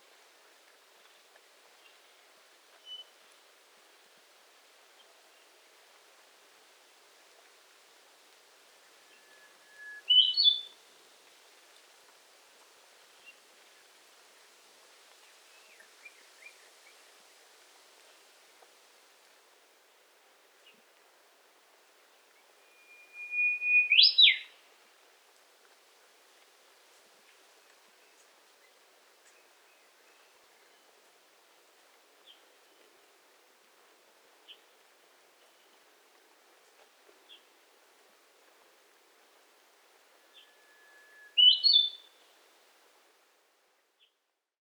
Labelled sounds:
Brown-flanked Bush Warbler (Horornis fortipes)
- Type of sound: song